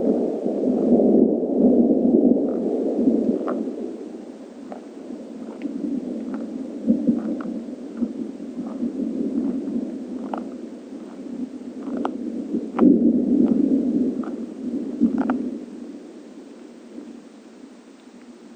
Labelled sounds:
Tawny Owl (Strix aluco)
- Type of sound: call